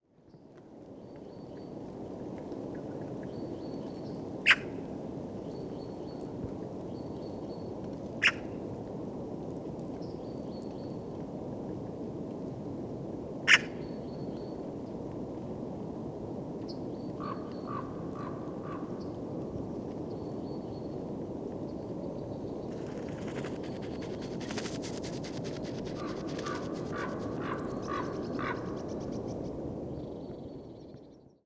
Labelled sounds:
Eurasian Magpie (Pica pica)
- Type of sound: call
- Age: adult
- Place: Sollentuna, Sollentuna Municipality, Stockholm County, Sweden
- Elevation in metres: 30
- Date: 2023-03-05 10:00